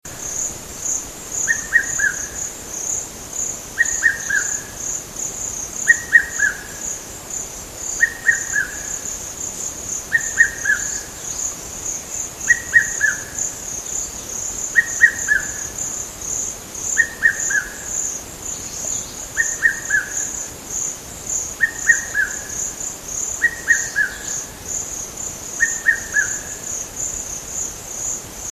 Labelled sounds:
Red-chested Cuckoo (Cuculus solitarius)
- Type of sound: song
- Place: Xanadu Farm, Lusaka, Zambia
- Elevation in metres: 1400
- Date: 2009-12-31